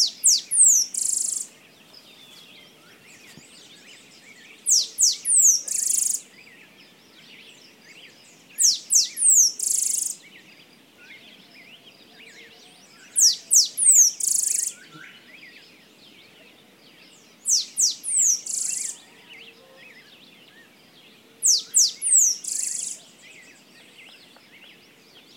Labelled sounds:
Black-capped Sparrow (Arremon abeillei)
- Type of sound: song